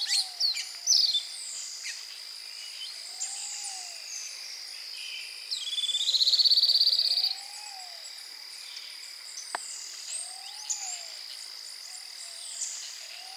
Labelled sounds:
Foothill Elaenia (Myiopagis olallai)